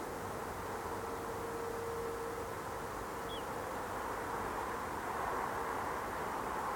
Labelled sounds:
Little Ringed Plover (Charadrius dubius)
- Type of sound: flight call, nocturnal flight call
- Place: Chesterton, Cambridge, United Kingdom
- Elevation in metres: 10
- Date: 2020-04-02 00:22